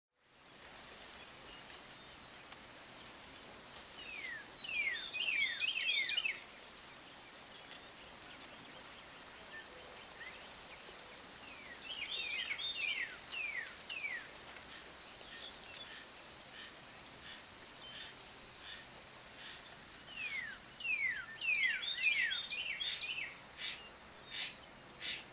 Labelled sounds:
American Redstart (Setophaga ruticilla)
- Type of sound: call
- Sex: male
- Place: River Lakes Conservation Area near Viera, Brevard Co, Florida, United States
- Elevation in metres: 0
- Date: 2018-05-07 07:41
- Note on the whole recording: flight type call, male foraging